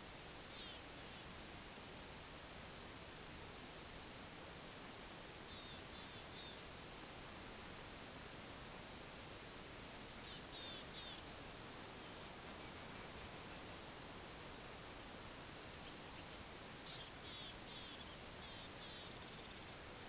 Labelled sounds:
Willow Tit (Poecile montanus)
- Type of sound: call